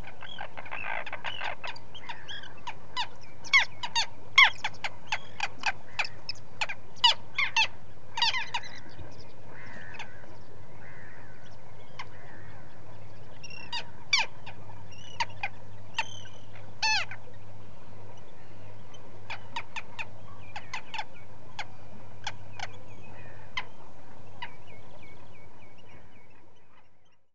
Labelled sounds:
Little Gull (Hydrocoloeus minutus)
- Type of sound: call